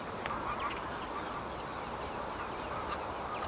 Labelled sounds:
Common Blackbird (Turdus merula)
- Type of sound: flight call
- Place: Wijk bij Duurstede, Wijk bij Duurstede, Utrecht, Netherlands
- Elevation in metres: 4
- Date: 2020-10-11 9:08